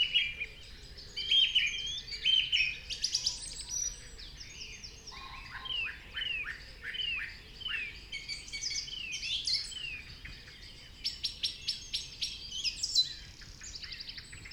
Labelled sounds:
Song Thrush (Turdus philomelos)
- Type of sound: song